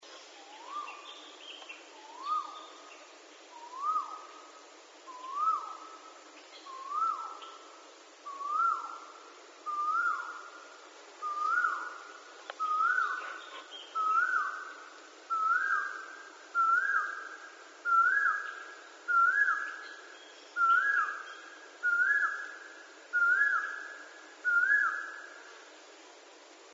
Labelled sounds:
Asian Koel (Eudynamys scolopaceus)
- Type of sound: song
- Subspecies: chinensis
- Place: Dongzhai - Linsghan Temple Road, China
- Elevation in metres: 300
- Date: 2012-06-02 06:30